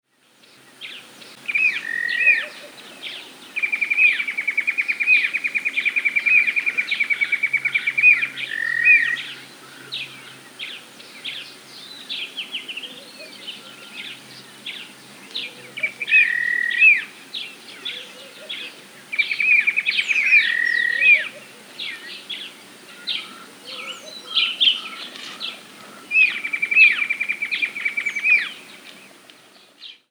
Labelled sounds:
Brubru (Nilaus afer)
- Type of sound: call, song
- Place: Bushwillow Estate, Vaalkop Dam Nature Reserve, near Beestekraal, North West, South Africa
- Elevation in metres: 1000
- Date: 2016-12-24 13:00